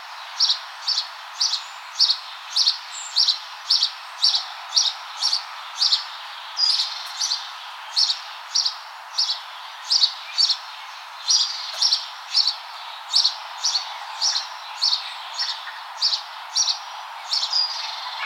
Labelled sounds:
House Sparrow (Passer domesticus)